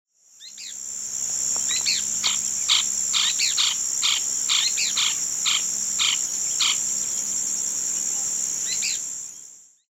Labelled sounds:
Dwarf Cuckoo (Coccycua pumila)
- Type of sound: song
- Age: adult
- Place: Reserva Natural Cauquitá, Colombia
- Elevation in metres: 1100
- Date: 2023-07-14 08:00